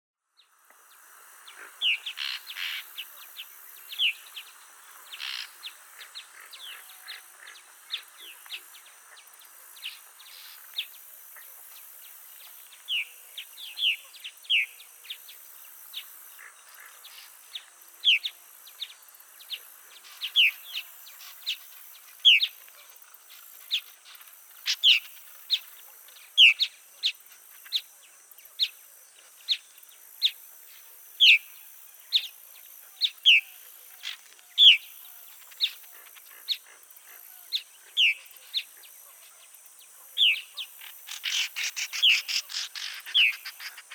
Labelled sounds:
Purple Martin (Progne subis)
- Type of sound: call
- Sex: female, male
- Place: Viera Wetlands, Florida, United States
- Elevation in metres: 10
- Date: 2013-06-27 07:50
- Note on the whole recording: -males and females calling -about a dozen birds perched on dead tree over marsh